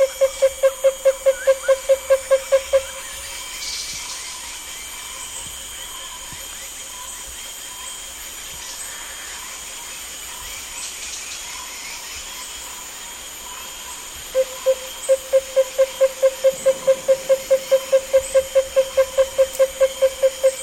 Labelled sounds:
Red-crowned Barbet (Psilopogon rafflesii)
- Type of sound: song